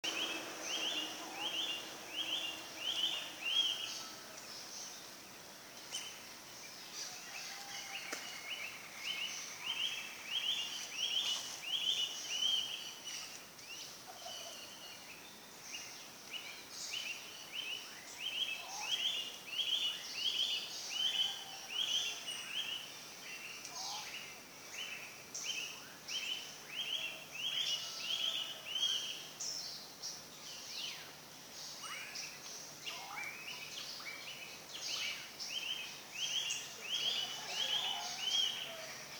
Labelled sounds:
Bright-rumped Attila (Attila spadiceus)
- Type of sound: song
- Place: Reserva del Merendón, Sendero de la Coca Cola. San Pedro Sula, Cortés, Honduras
- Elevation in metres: 360
- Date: 2015-03-01 06:30